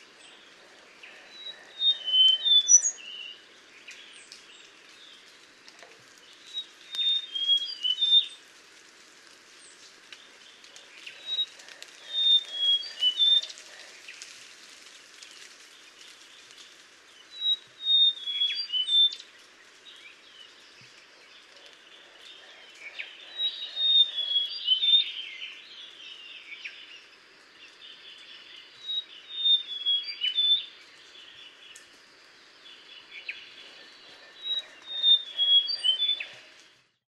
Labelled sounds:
Brown Scrub Robin (Cercotrichas signata)
- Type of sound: song